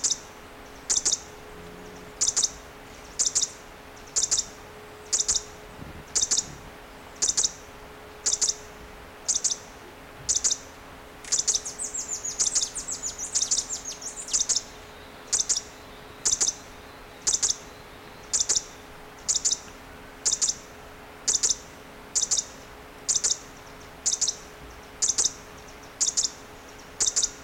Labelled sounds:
Lesser Violetear (Colibri cyanotus)
- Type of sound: song